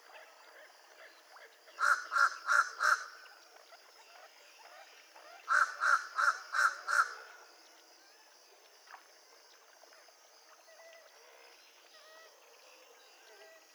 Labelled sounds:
Fish Crow (Corvus ossifragus)